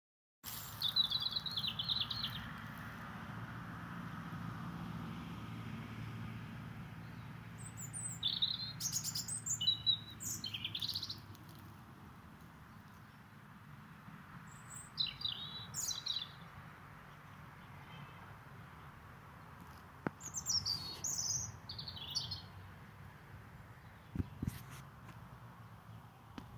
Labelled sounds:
European Robin (Erithacus rubecula)
- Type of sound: song
- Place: V.Calamandrei Op 7 Ang V.Toniolo (near Arezzo), Provincia di Arezzo, Toscana, Italy
- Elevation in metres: 240
- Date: 2023-01-14 13:30